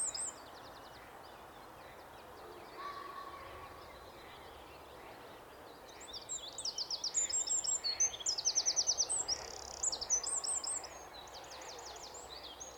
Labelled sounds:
Eurasian Wren (Troglodytes troglodytes)